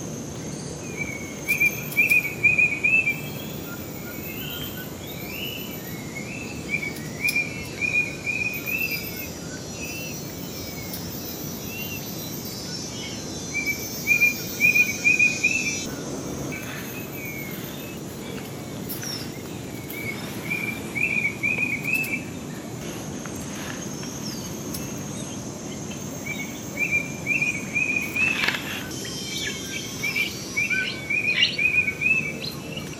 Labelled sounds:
Bright-rumped Attila (Attila spadiceus)
- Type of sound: song
- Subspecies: spadiceus
- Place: Manaus, Amazonas, Brazil
- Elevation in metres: 110
- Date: 2019-07-30 7:27